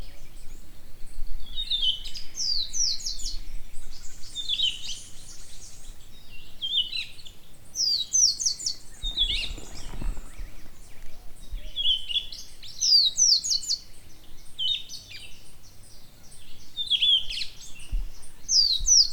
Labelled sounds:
Bolivian Brushfinch (Atlapetes rufinucha)
- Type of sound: song
- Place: Apa-Apa, La Paz, BO, Bolivia
- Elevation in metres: 2400
- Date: 2005-12-04 06:17
- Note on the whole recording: Habitat: Cloudforest. Weather: Clearish, drizzle later. Perch height: 3m. Distance to observer: 15m. Id-ed by: Voice+Sight. Sex of main vocalizer: ?. Number vocalizing: 1